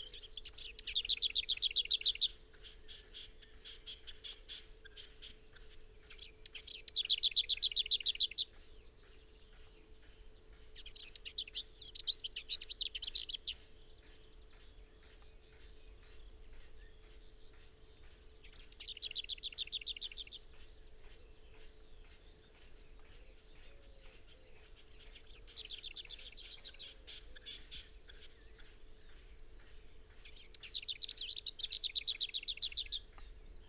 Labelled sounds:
Lesser Whitethroat (Curruca curruca)
- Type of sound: song